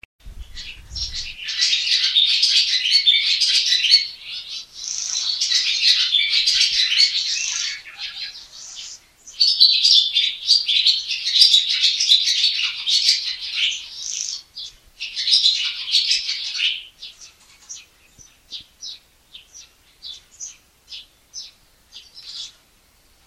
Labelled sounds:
Barn Swallow (Hirundo rustica)
- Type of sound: call, song
- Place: Zhaba moghila, Strelcha, Pazardzhik Province, Bulgaria
- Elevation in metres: 480
- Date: 2015-05-03 19:01